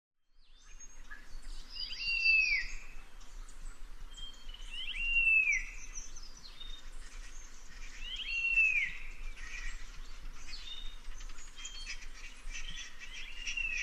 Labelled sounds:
Chestnut-sided Shrike-Vireo (Vireolanius melitophrys)
- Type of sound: song
- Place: Unión Reforma, San Marcos, Guatemala
- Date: 2024-02-14 06:00